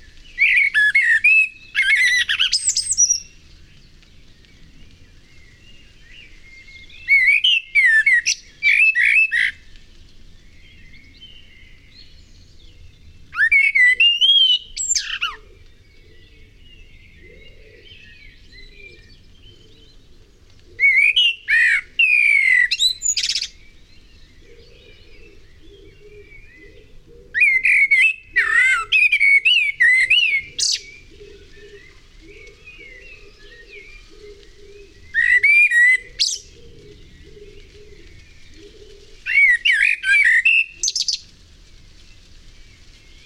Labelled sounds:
Common Blackbird (Turdus merula)
- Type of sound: song